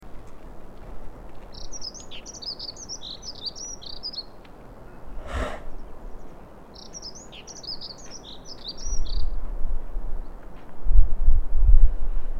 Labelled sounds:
Dunnock (Prunella modularis)
- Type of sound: song
- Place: Ayrues, Gedre, Hautes Pyrénées, France
- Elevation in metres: 1300
- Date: 2013-05-16 07:00